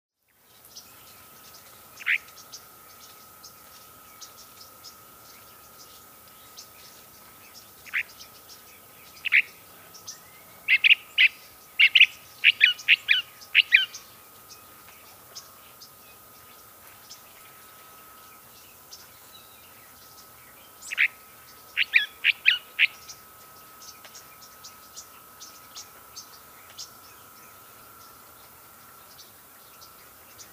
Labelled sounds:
California Thrasher (Toxostoma redivivum)
- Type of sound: call, song
- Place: Blue Sky Ecological Reserve (near Poway), San Diego County, California, United States
- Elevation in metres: 220
- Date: 2018-01-25 07:43